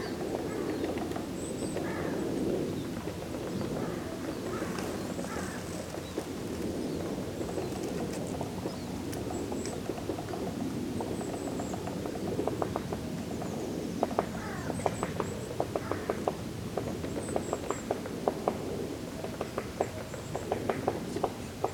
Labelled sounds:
Black Woodpecker (Dryocopus martius)
- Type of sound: call